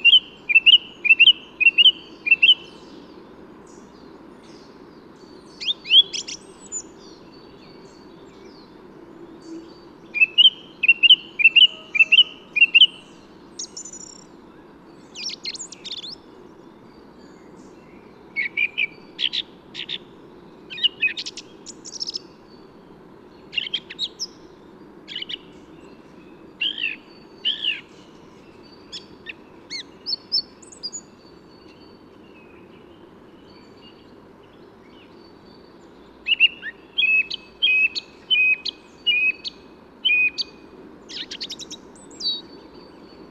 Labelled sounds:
Song Thrush (Turdus philomelos)
- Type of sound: song